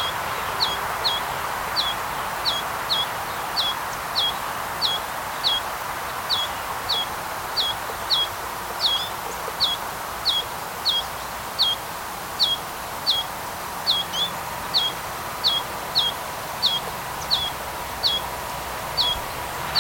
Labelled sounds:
American Goldfinch (Spinus tristis)
- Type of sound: begging call